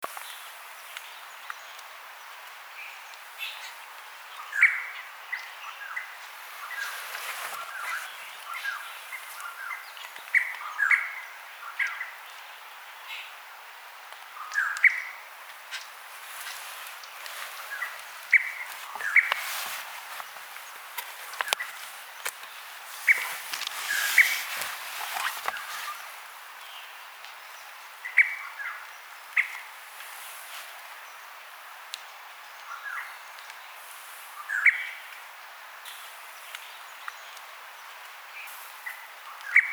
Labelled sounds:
Rusty-cheeked Scimitar Babbler (Erythrogenys erythrogenys)
- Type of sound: call
- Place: Dhikala Forest Rest House, Jim Corbett National Park, Uttaranchal, India
- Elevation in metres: 380
- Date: 2018-01-25 07:00